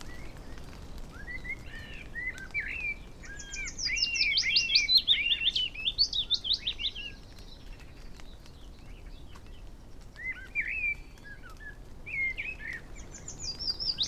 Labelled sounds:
Willow Warbler (Phylloscopus trochilus)
- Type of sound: song